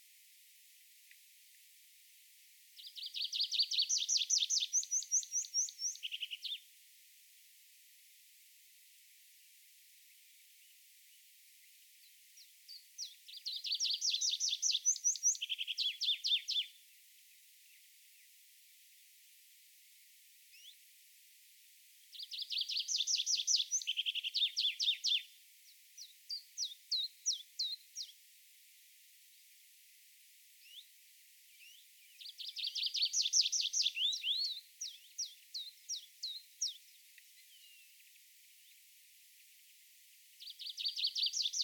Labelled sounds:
Tree Pipit (Anthus trivialis)